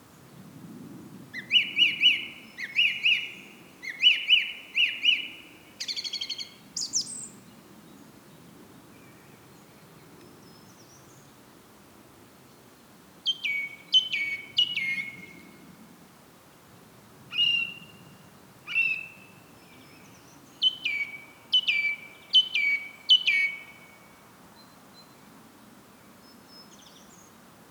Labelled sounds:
Song Thrush (Turdus philomelos)
- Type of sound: song